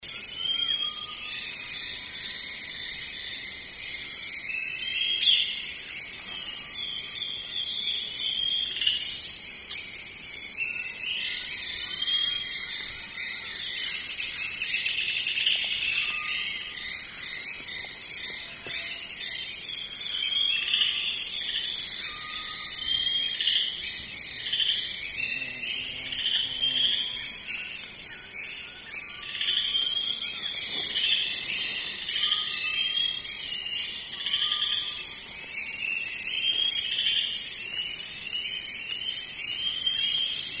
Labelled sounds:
Tawny-crowned Greenlet (Tunchiornis ochraceiceps)
- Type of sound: song
- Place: Tapajos National Forest, Bacia 363, Santarém, PA, Brazil
- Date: 2011-01-24 06:55